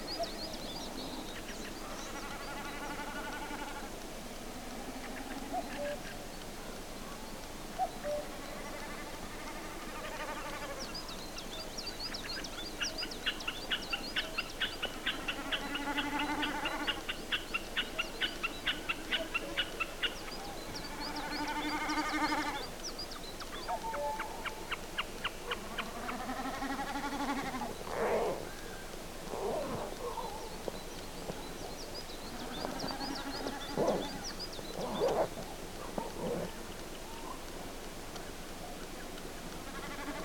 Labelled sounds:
Common Snipe (Gallinago gallinago)